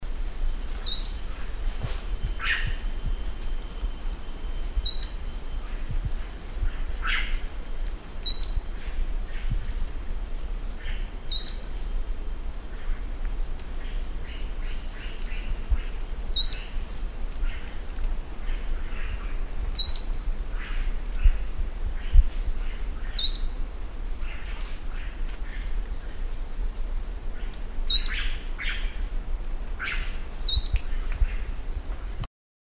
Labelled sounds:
Plain Xenops (Xenops minutus)
- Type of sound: call
- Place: Timóteo, Timóteo, Minas Gerais, Brazil
- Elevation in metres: 260
- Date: 2015-09-19 10:00